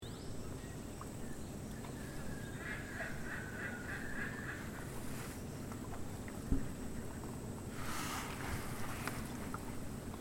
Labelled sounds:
Black-and-white-casqued Hornbill (Bycanistes subcylindricus)
- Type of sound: song
- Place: Mbam et Djerem National Park, Sanaga river, near to the WCS research station for Chimpanzee studies, Cameroon
- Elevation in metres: 700
- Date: 2019-03-04 16:00
- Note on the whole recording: Same pair as XC465338 but 3 minutes later